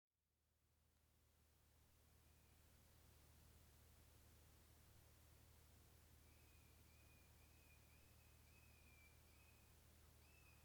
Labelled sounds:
European Golden Plover (Pluvialis apricaria)
- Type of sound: flight call, nocturnal flight call
- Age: adult
- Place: Rùm, Highland Council, Scotland, United Kingdom
- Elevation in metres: 10
- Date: 2022-04-14 00:35